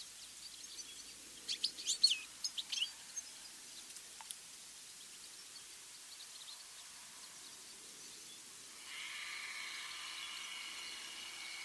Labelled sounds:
European Goldfinch (Carduelis carduelis)